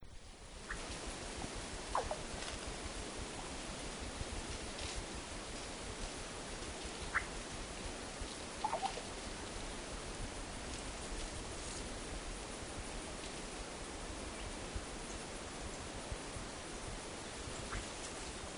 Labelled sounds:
Chestnut-headed Oropendola (Psarocolius wagleri)
- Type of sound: begging call
- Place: Nueva Segovia, Nicaragua
- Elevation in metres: 1700
- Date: 2014-03-19 11:00